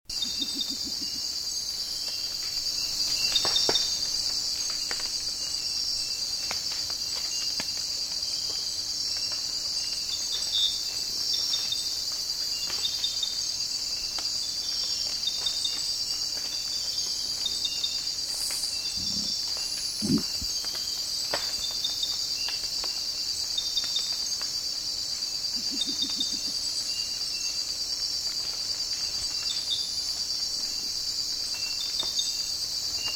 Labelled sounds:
Spectacled Owl (Pulsatrix perspicillata)
- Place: PNN Chiribiquete, cunaré- Amú, Colombia
- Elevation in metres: 350
- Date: 2001-01-02